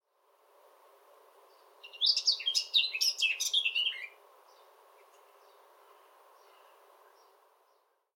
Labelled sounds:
Eurasian Blackcap (Sylvia atricapilla)
- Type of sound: song
- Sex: male
- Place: Gurranabraher, Cork City, County Cork, Ireland
- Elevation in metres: 70
- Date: 2020-04-27 07:34
- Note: A single strophe of crystallised song from an unseen (presumed) male Eurasian Blackcap. Presumably, this was just passing through: despite a large increase in the Irish breeding population of this species, there is no suitable habitat in the immediate vicinity of my garden. Amplified slightly, also noise reduction applied and high pass filter below 250Hz on Audacity